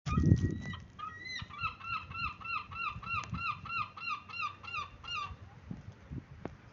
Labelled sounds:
European Herring Gull (Larus argentatus)
- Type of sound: call
- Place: Saint-Malo, Ille-et-Vilaine, Bretagne, France
- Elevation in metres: 10
- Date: 2022-11-05 13:16